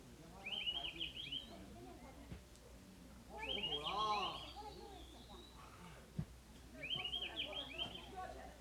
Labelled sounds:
White-browed Bush Robin (Tarsiger indicus)
- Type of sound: song
- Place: Xiling Snow Mountain, Chengdu, Sichuan, China
- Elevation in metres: 2100
- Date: 2022-07-01 10:07